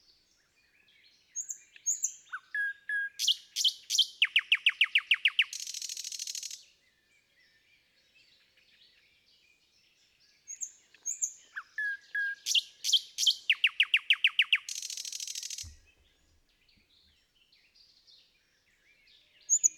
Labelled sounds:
Thrush Nightingale (Luscinia luscinia)
- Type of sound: song
- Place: Gmina Białowieża (near Białowieża), hajnowski, podlaskie, Poland
- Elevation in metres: 150
- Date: 2018-05-06 05:00